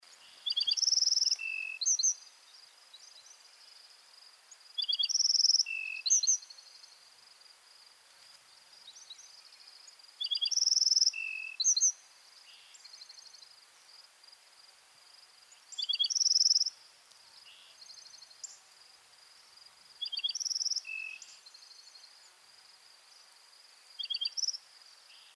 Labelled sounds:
Black-throated Sparrow (Amphispiza bilineata)
- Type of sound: song
- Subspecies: deserticola
- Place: Round Valley, Chiricahua Mountains, Cochise Co., Arizona, United States
- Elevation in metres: 1300
- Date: 2012-07-24 06:40